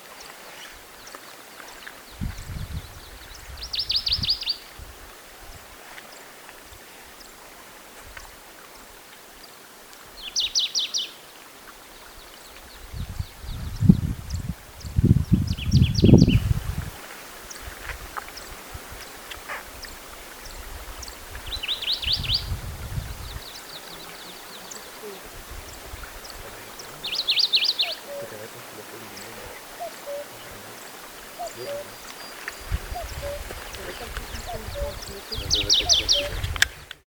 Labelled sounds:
Dusky Warbler (Phylloscopus fuscatus)
- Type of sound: song